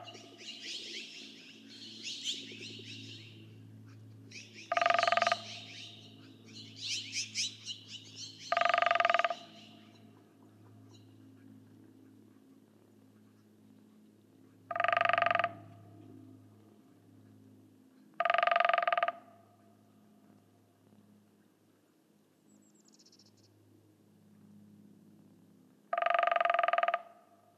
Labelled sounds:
Arizona Woodpecker (Leuconotopicus arizonae)
- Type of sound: drumming